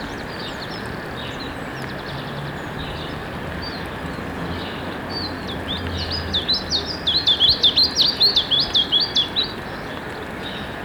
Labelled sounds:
Common Chiffchaff (Phylloscopus collybita)
- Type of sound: call, song
- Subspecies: tristis
- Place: Schiedam, Zuid-Holland, Netherlands
- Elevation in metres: 0
- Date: 1995-04-10